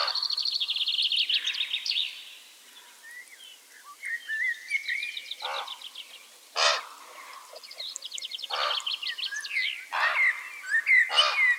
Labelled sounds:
Northern Raven (Corvus corax)
- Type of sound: call